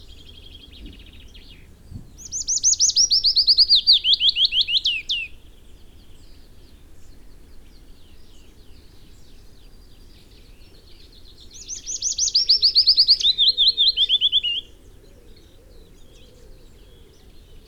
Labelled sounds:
Willow Warbler (Phylloscopus trochilus)
- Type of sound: song
- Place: Ryedale District (near Helperthorpe), North Yorkshire, England, United Kingdom
- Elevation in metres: 80
- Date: 2012-06-05 08:19